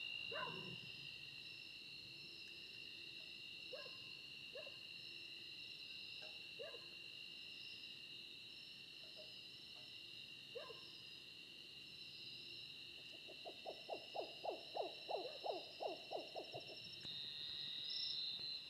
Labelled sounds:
Mottled Owl (Strix virgata)
- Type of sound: song